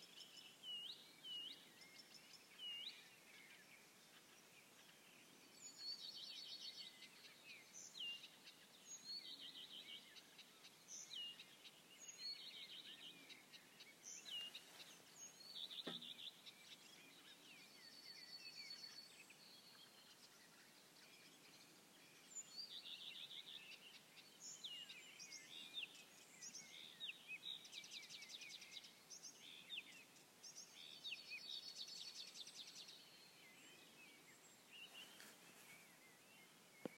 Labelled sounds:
Marsh Warbler (Acrocephalus palustris)
- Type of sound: song